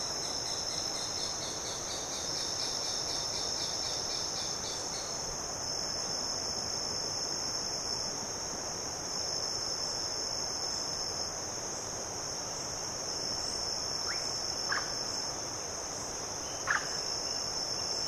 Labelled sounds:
Rusty-belted Tapaculo (Liosceles thoracicus)
- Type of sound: song